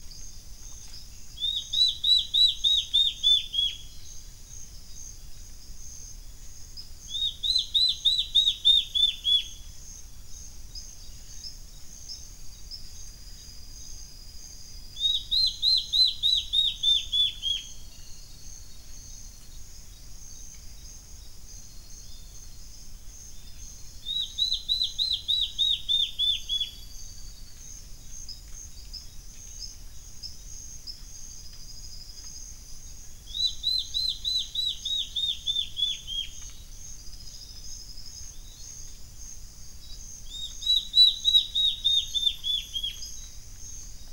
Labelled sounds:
Black-faced Antbird (Myrmoborus myotherinus)
- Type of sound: song
- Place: Carajás, Rio Parauapebas trail, Pará, Brazil
- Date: 2005-01-10 06:30
- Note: ID certainty 100%. (Archiv. tape 351 side A track 25 seq. B)